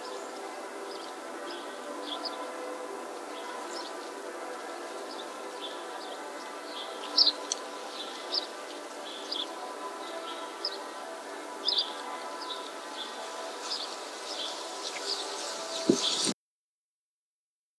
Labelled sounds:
House Sparrow (Passer domesticus)